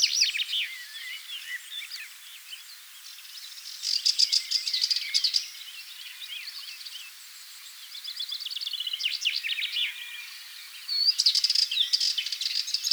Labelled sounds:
Sardinian Warbler (Curruca melanocephala)
- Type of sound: song